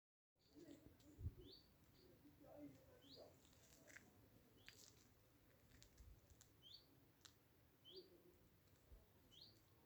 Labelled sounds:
Common Chiffchaff (Phylloscopus collybita)
- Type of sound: call
- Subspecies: collybita
- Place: Baden, Morbihan, Bretagne, France
- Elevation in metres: 20
- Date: 2020-08-22 17:00